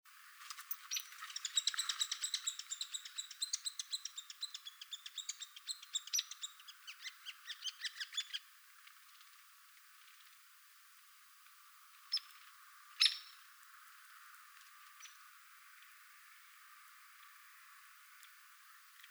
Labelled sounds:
Hairy Woodpecker (Leuconotopicus villosus)
- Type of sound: call
- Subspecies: hyloscopus
- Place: Observatorio area, Sierra San Pedro Martir, Baja California, Mexico
- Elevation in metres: 2500
- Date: 2012-08-18 11:38
- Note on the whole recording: nice interaction calls at start, then regular calls; 2nd recording of these birds; subspecies scrippsae no longer recognized by IOC (described by Huey, used by Grinnell)